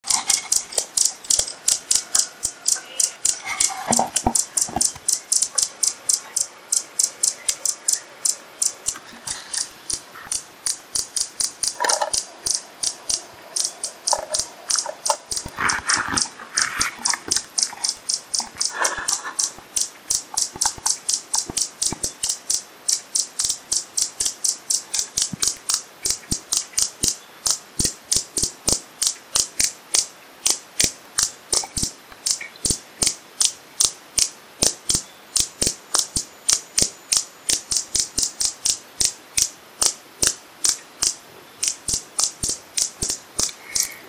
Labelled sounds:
Sapphire-spangled Emerald (Chionomesa lactea)
- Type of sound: song
- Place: PE Intervales, Ribeirao Grande, São Paulo, Brazil
- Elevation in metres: 950
- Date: 2018-09-12 13:00